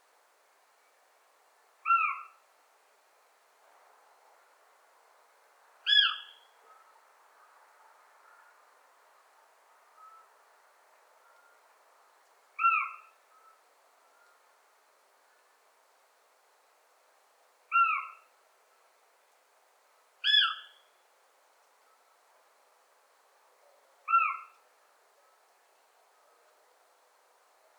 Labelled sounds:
Eurasian Scops Owl (Otus scops)